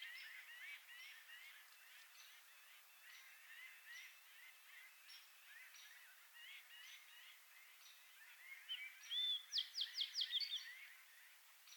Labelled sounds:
Thick-billed Fox Sparrow (Passerella megarhyncha)
- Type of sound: song